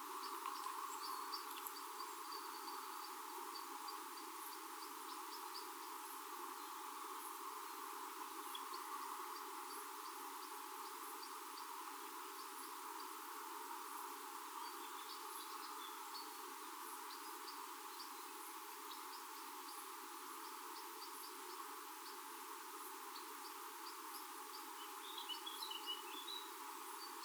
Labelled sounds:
Common Blackbird (Turdus merula)